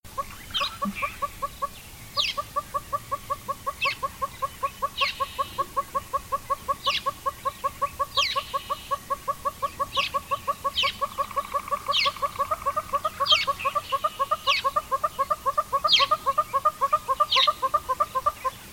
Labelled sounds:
Southern Yellow-billed Hornbill (Tockus leucomelas)
- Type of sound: call
- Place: Zaagkuildrift road to Kgomo-Kgomo, Gauteng, South Africa
- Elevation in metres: 1000
- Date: 2015-12-13 05:30
- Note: Bird seen calling from the top of a small tree during the dawn chorus